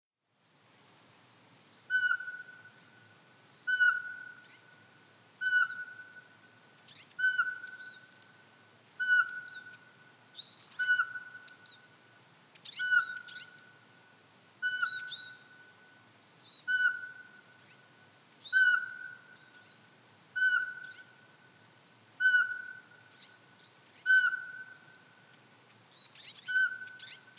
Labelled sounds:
Eurasian Pygmy Owl (Glaucidium passerinum)
- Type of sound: song
- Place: Rävkilarna, Östervåla area, Uppland, Sweden
- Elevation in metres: 80
- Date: 2013-03-17 07:20